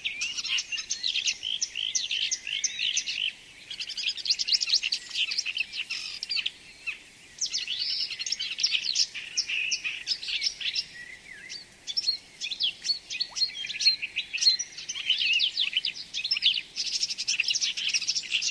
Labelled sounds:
Marsh Warbler (Acrocephalus palustris)